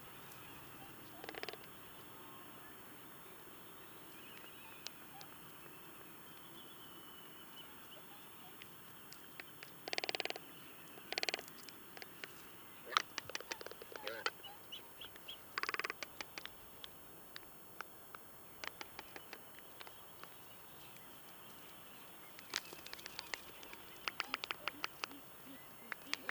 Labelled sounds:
Black-footed Albatross (Phoebastria nigripes)
- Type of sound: call